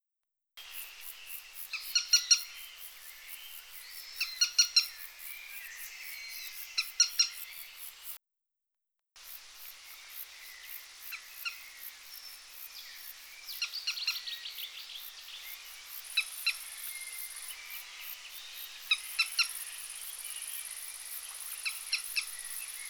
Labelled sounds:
Common Moorhen (Gallinula chloropus)
- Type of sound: call
- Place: Campuzan, Hautes-Pyrénées, Occitanie, France
- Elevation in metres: 260
- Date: 2020-06-14 16:20
- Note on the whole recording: Tascam DR05 and Dodotronic AOL parabole